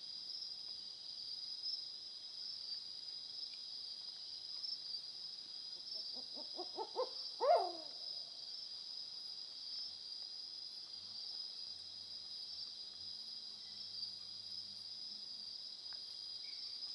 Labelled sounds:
Black-banded Owl (Strix huhula)
- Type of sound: song